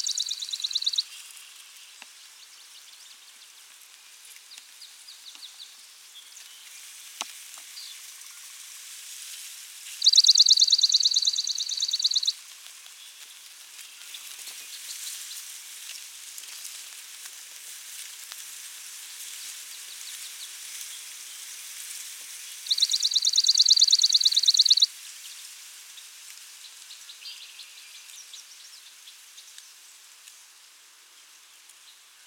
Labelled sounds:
Swamp Sparrow (Melospiza georgiana)
- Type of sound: song